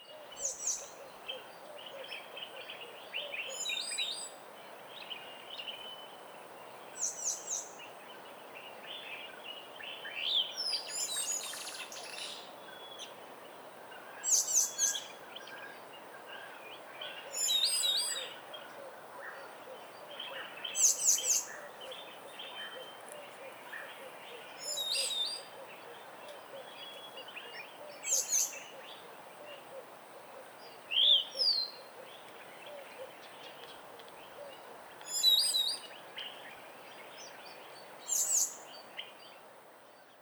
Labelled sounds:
Northern Black Flycatcher (Melaenornis edolioides)
- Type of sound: song
- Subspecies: edolioides
- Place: Kafountine, Bignona, Casamance, Senegal
- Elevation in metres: 10
- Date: 2019-05-18 07:00